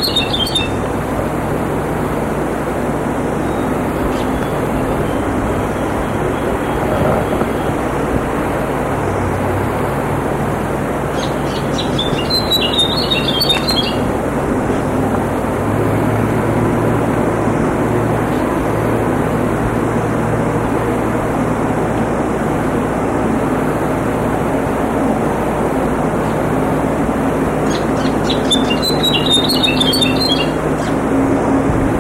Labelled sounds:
Dimorphic Fantail (Rhipidura brachyrhyncha)
- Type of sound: song
- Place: Tembagapura, Freeport, Papua, Indonesia
- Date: 2002-04-15 10:20